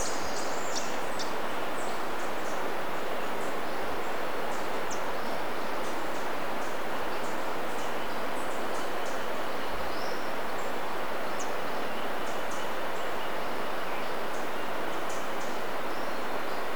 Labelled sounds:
Ashy-throated Bush Tanager (Chlorospingus canigularis)